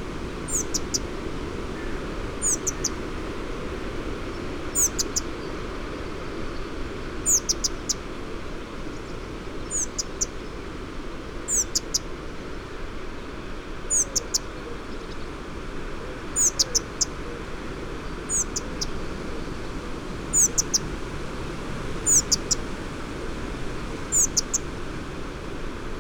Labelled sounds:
Spotted Flycatcher (Muscicapa striata)
- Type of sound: song